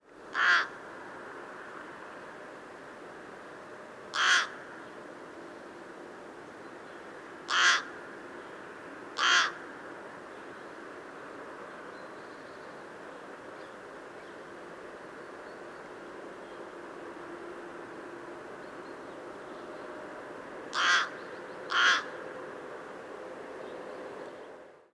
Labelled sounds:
Rook (Corvus frugilegus)
- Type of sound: call
- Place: Tartu, Tartu City, Tartu maakond, Estonia
- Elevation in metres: 70
- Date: 2021-10-31 06:30